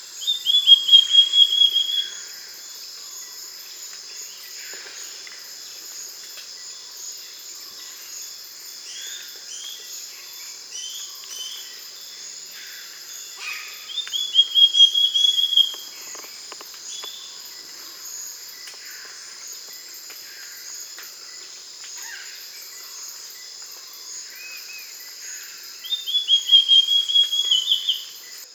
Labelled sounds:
Amazonian Grosbeak (Cyanoloxia rothschildii)
- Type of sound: song